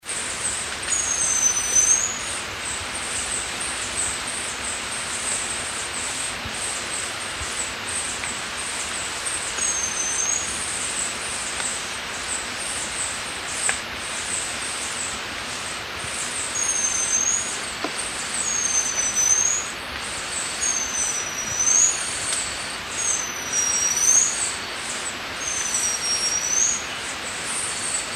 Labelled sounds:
Andean Laniisoma (Laniisoma buckleyi)
- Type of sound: call, song
- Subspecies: buckleyi
- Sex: male
- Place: Morona-Santiago: w-slope Cord. de Cutucú, Ecuador
- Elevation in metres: 1270
- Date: 2002-08-17 13:00